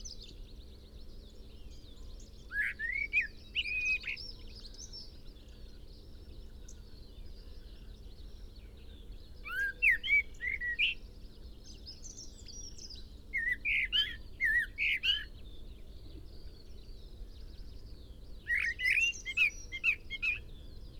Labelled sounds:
Common Blackbird (Turdus merula)
- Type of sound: song